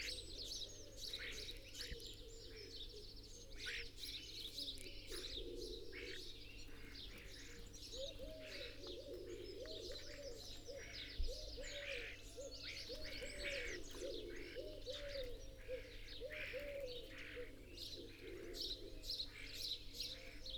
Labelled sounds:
Common Starling (Sturnus vulgaris)
- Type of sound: call